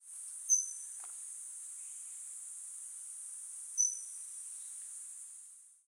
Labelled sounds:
Pale-legged Leaf Warbler (Phylloscopus tenellipes)
- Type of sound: call
- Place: Kala Pathar, Andaman and Nicobar Islands, India
- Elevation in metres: 80
- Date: 2022-12-16 13:30